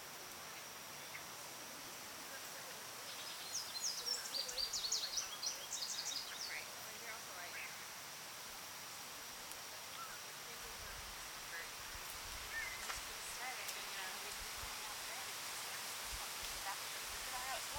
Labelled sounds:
Yellow-breasted Chat (Icteria virens)
- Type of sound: song